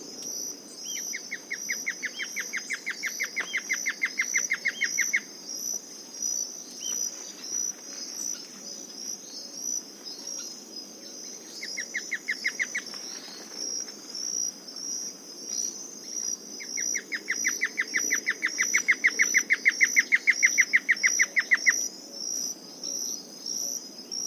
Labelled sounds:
Black-hooded Antwren (Formicivora erythronotos)
- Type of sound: song